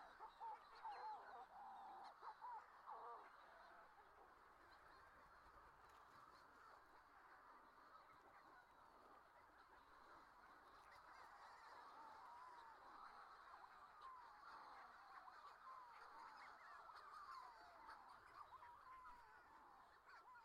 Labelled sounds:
Manx Shearwater (Puffinus puffinus)
- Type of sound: call